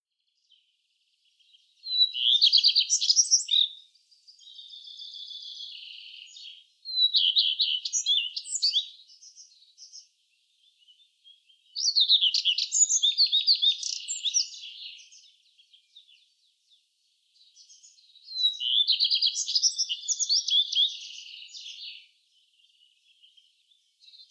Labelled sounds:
Common Redstart (Phoenicurus phoenicurus)
- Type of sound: song
- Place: Amtsvenn, Münsterland, Nordrhein-Westfalen, Germany
- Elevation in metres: 40
- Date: 2017-05-14 15:48